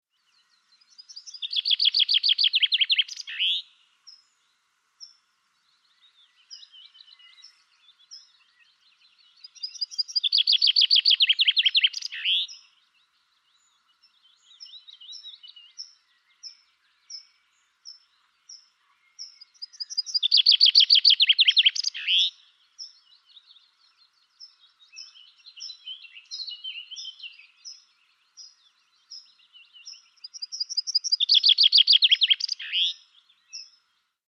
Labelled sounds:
Common Chaffinch (Fringilla coelebs)
- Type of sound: song
- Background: Zwartkop)
- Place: Kalmthoutse Heide, Antwerpen, Belgium
- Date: 2007-06-02 20:50